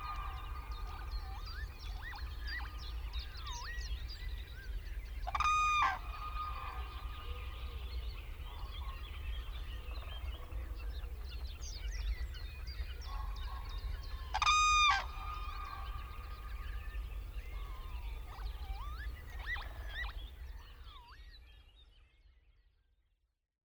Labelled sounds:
Common Reed Bunting (Emberiza schoeniclus)
- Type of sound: song